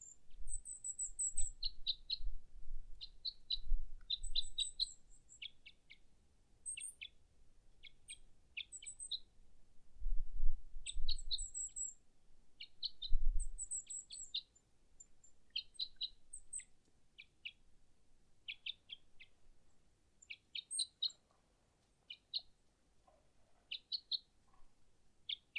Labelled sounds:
Red Crossbill (Loxia curvirostra)